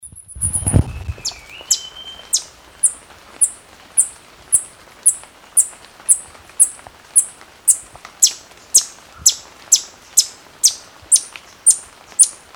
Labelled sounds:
Common Bush Tanager (Chlorospingus flavopectus)
- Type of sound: song
- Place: Cabañas San Isidro, Cosanga, Napo, Ecuador
- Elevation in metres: 2130
- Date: 2009-07-12 06:45